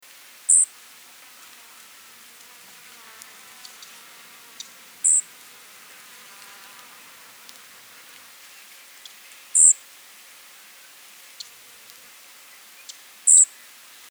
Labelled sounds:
Mediterranean Flycatcher (Muscicapa tyrrhenica)
- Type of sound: call
- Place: Perda Liana, Sardegna, Italy
- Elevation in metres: 1200
- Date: 2018-08-08